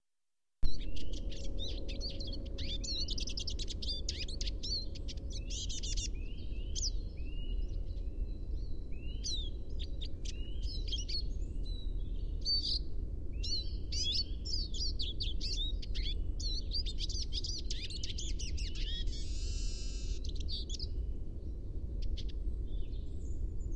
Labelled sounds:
Eurasian Siskin (Spinus spinus)
- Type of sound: song
- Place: Tyresta National Park, Sweden
- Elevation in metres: 20
- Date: 2012-03-26
- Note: A male in song